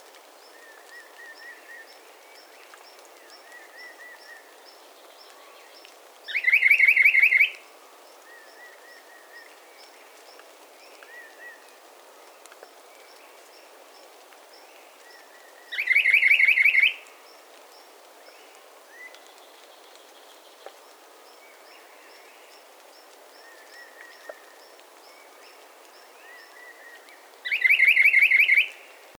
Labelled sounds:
Bar-winged Wren-Babbler (Spelaeornis troglodytoides)
- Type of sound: song